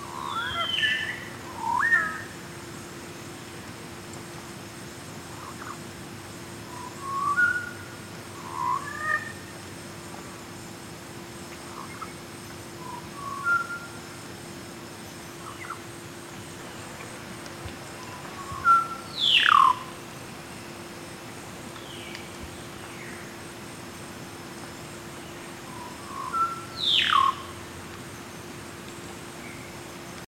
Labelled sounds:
Long-tailed Myna (Mino kreffti)
- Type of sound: call